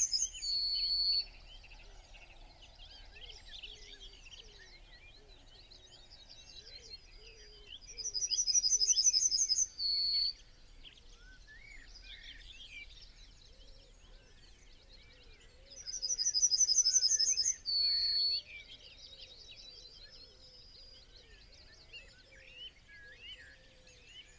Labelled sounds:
Yellowhammer (Emberiza citrinella)